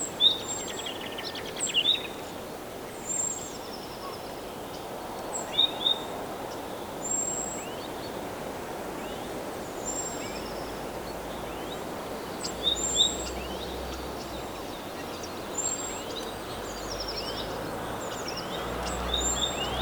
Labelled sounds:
Great Tit (Parus major)
- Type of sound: call
- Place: Gedser, Danmarksgade, Denmark
- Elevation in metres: 8
- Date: 2017-04-16 05:43